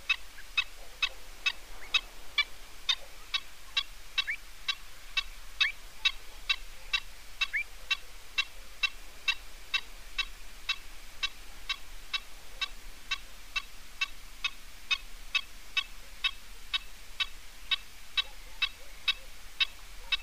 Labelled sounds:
Black-winged Stilt (Himantopus himantopus)
- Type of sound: call